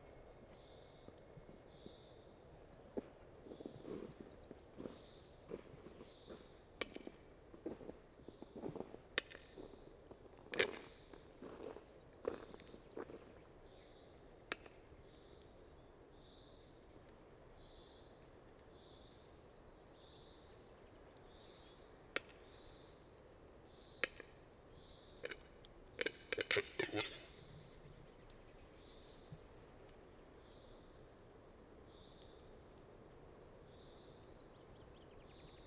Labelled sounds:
Western Capercaillie (Tetrao urogallus)
- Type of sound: song